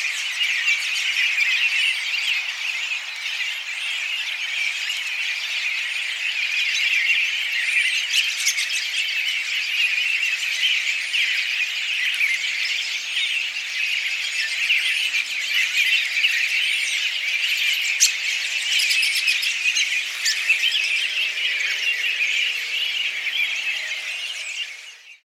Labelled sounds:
American Robin (Turdus migratorius)
- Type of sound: call